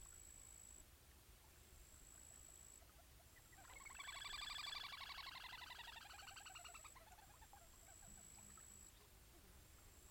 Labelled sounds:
Little Grebe (Tachybaptus ruficollis)
- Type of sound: call
- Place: Al-Ahsa, Eastern Province, Saudi Arabia
- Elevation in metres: 100
- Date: 2020-10-30 09:00